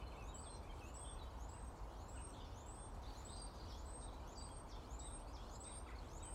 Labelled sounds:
Eurasian Blackcap (Sylvia atricapilla)
- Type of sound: call
- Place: Great Britain, Windsor and Maidenhead, England, United Kingdom
- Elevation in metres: 70
- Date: 2019-05-09 07:30
- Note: Which bird is making this high-pitched repetitive call? Not the chiffchaff in the background